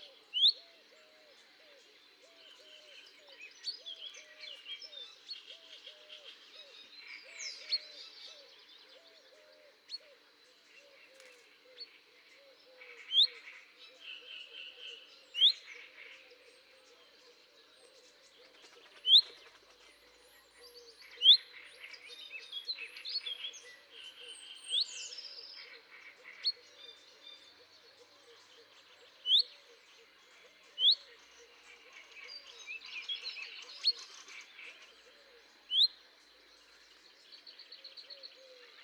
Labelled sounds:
Common Chaffinch (Fringilla coelebs)